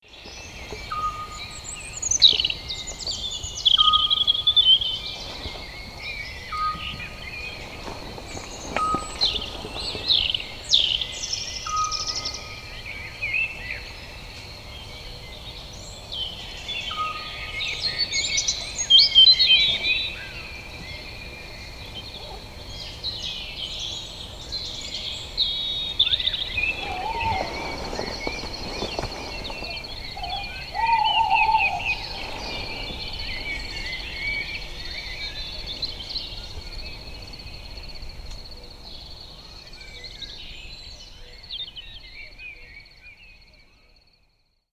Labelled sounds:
Eurasian Scops Owl (Otus scops)
- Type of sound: song
- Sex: male
- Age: adult
- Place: Zone, Provincia di Brescia, Lombardia, Italy
- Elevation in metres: 1000
- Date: 2021-05-08 20:51